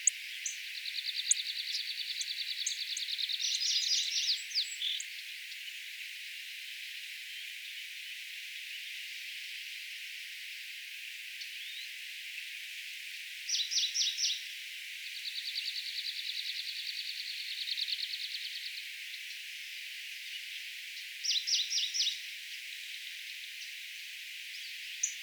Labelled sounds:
Dusky Warbler (Phylloscopus fuscatus)
- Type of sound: song